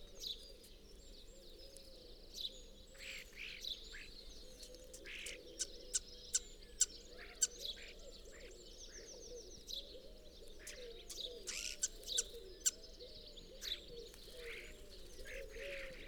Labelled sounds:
Common Starling (Sturnus vulgaris)
- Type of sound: call